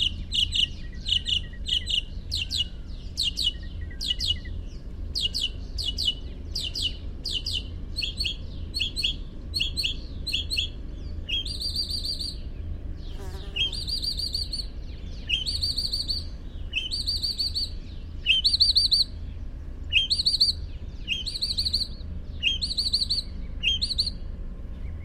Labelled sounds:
Northern Mockingbird (Mimus polyglottos)
- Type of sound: song